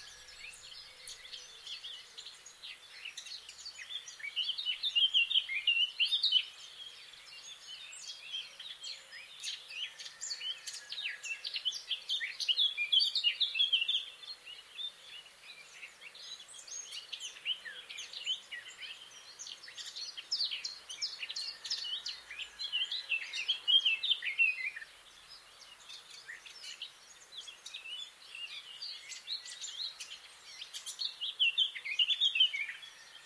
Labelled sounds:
Eurasian Blackcap (Sylvia atricapilla)
- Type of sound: song